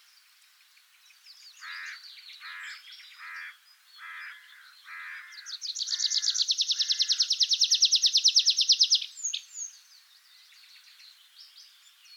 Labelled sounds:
Tree Pipit (Anthus trivialis)
- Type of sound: song